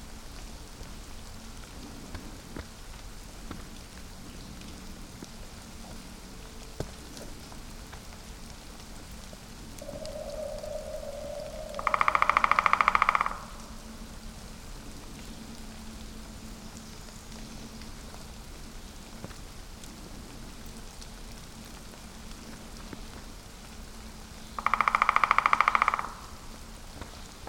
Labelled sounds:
Eurasian Three-toed Woodpecker (Picoides tridactylus)
- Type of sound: drumming